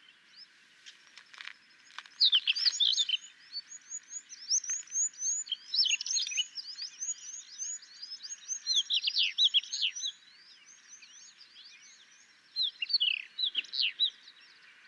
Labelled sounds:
Sykes's Lark (Galerida deva)
- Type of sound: song